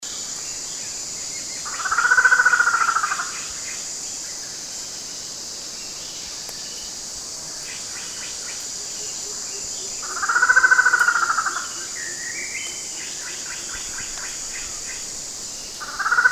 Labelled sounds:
Germain's Peacock-Pheasant (Polyplectron germaini)
- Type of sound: call
- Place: Cat Tien National Park, Đồng Nai, Vietnam
- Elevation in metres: 150
- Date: 2018-03-21 09:15
- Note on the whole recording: One bird in dense secondary vegetation along Dac Lua Road